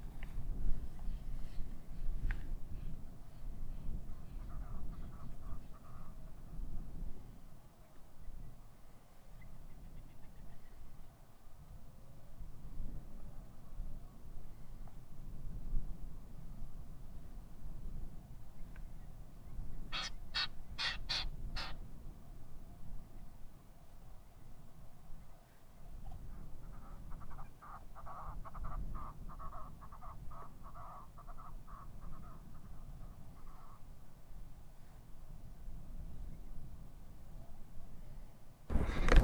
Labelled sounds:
Wilson's Storm Petrel (Oceanites oceanicus)
- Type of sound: song